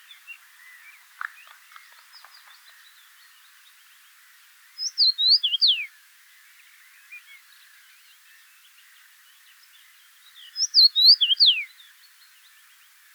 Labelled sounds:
Common Rosefinch (Carpodacus erythrinus)
- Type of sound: song